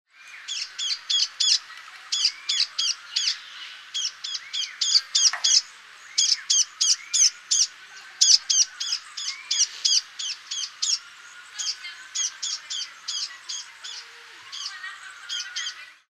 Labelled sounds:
Singing Cisticola (Cisticola cantans)
- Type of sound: call
- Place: Kombo Central, West Coast Region, Gambia
- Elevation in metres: 20
- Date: 2018-06-17 09:30
- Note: Alarm call